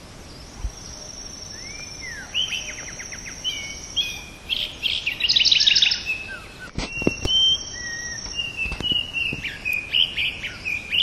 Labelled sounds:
White-throated Rock Thrush (Monticola gularis)
- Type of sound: song